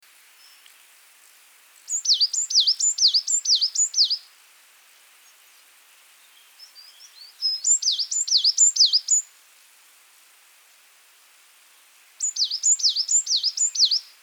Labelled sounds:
Coal Tit (Periparus ater)
- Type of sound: song
- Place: Ristolas, Queyras, Hautes-Alpes, Provence-Alpes-Côte d'Azur, France
- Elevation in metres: 2100
- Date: 2016-07-30